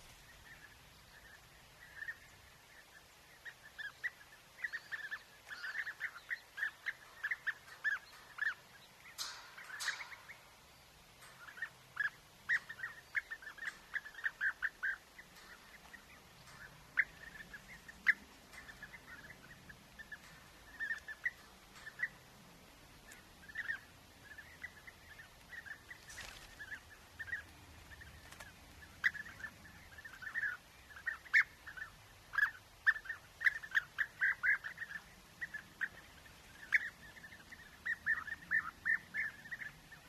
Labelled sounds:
European Bee-eater (Merops apiaster)